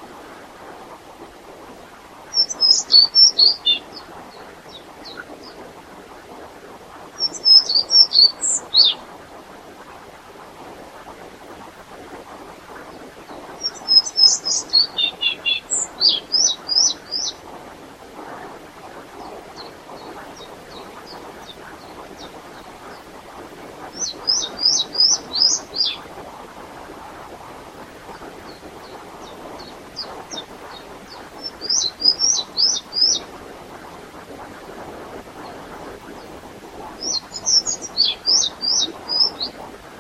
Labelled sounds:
Semicollared Flycatcher (Ficedula semitorquata)
- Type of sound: song